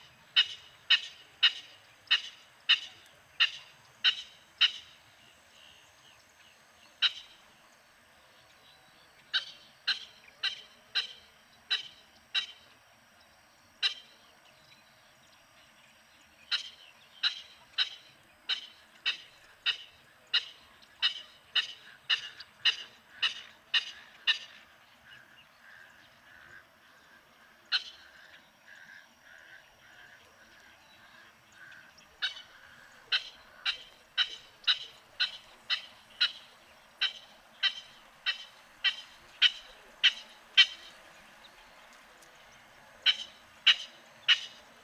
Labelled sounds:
King Rail (Rallus elegans)
- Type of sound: call